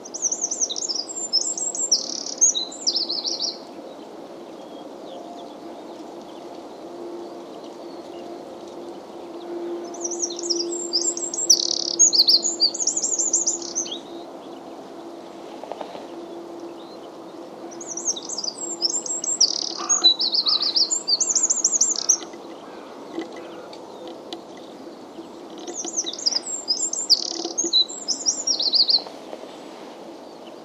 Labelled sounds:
Eurasian Wren (Troglodytes troglodytes)
- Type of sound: song